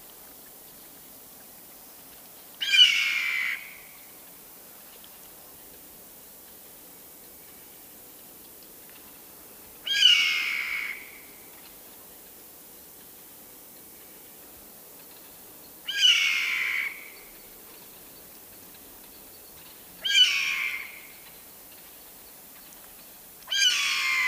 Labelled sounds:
Steller's Jay (Cyanocitta stelleri)
- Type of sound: call